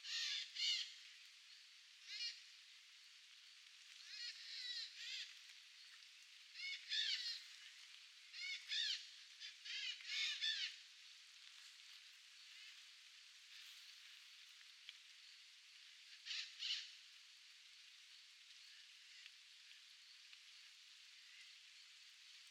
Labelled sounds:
Red-shouldered Macaw (Diopsittaca nobilis)